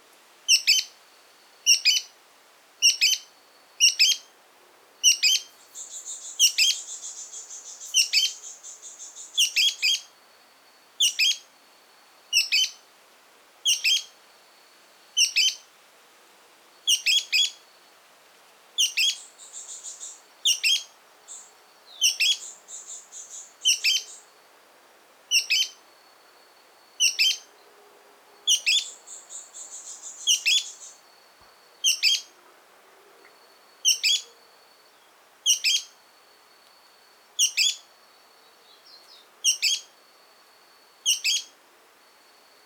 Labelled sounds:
Sooty-fronted Spinetail (Synallaxis frontalis)
- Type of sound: song